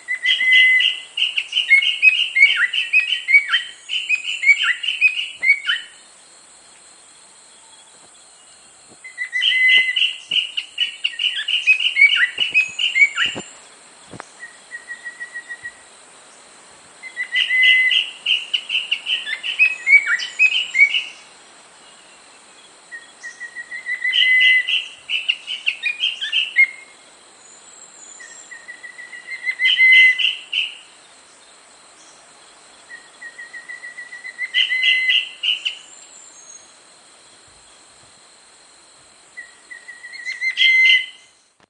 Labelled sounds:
Rusty-breasted Wren-Babbler (Gypsophila rufipectus)
- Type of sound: song